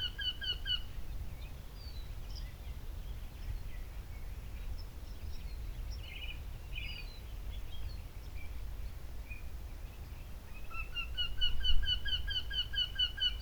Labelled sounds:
Eurasian Wryneck (Jynx torquilla)
- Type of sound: song